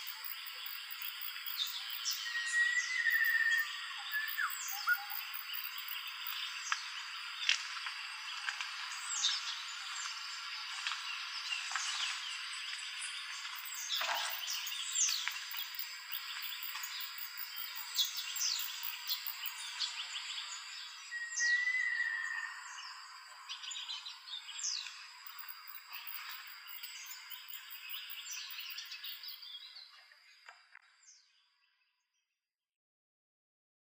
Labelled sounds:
Little Tinamou (Crypturellus soui)
- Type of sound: song